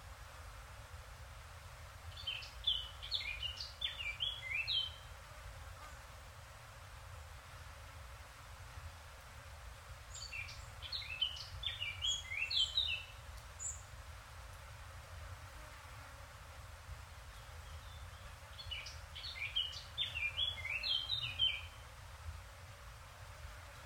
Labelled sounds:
Eurasian Blackcap (Sylvia atricapilla)
- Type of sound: song